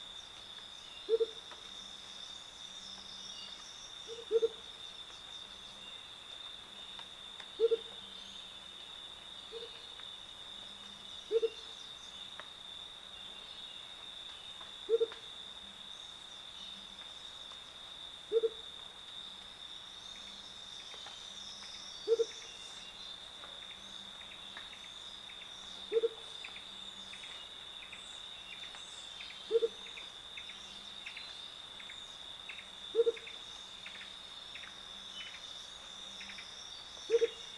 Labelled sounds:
Andean Motmot (Momotus aequatorialis)
- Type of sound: song